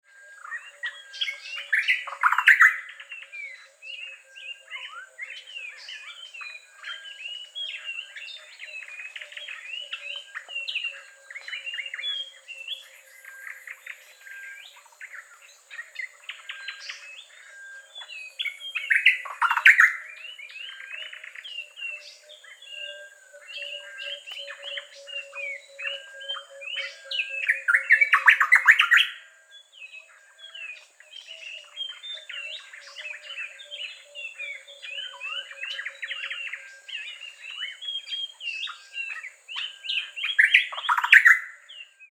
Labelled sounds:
Eastern Nicator (Nicator gularis)
- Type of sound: song
- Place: Gwabi River Lodge, Kafue River, Zambia
- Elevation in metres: 380
- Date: 2020-02-12